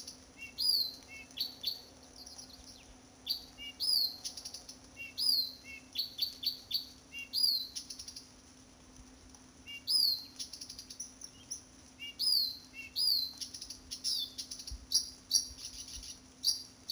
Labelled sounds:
Blyth's Reed Warbler (Acrocephalus dumetorum)
- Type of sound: song